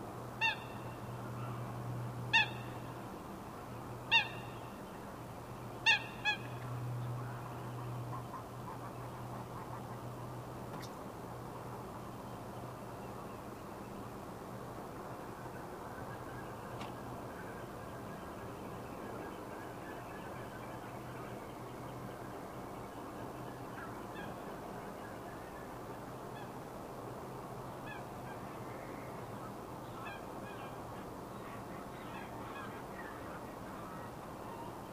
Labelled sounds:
Eurasian Coot (Fulica atra)